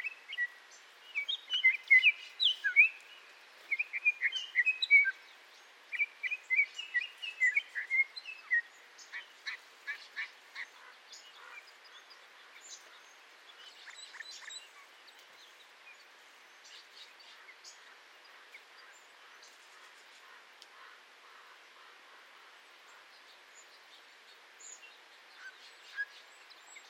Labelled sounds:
Scott's Oriole (Icterus parisorum)
- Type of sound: subsong